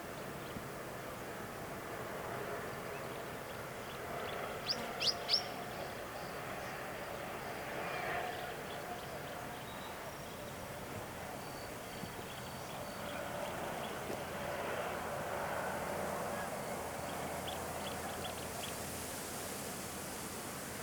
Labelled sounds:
Pin-tailed Whydah (Vidua macroura)